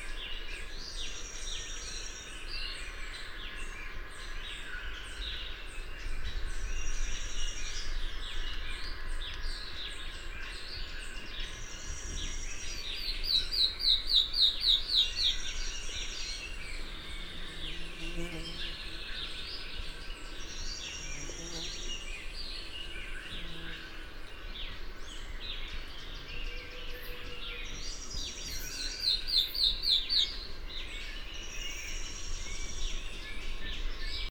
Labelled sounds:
Star-throated Antwren (Rhopias gularis)
- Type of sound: song